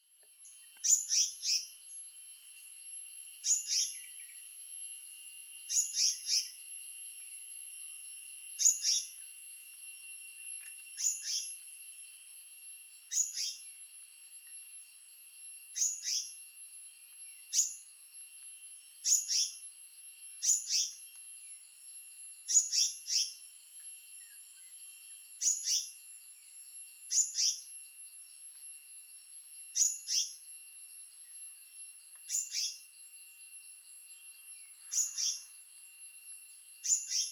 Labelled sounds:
Black-naped Monarch (Hypothymis azurea)
- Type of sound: call
- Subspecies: styani
- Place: Tham Nong Pa Fa, Thakhek, Khammouane, Laos
- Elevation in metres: 200
- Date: 2021-07-10 07:45